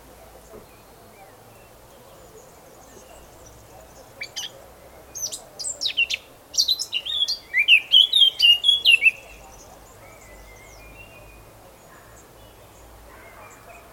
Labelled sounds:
Eurasian Blackcap (Sylvia atricapilla)
- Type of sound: song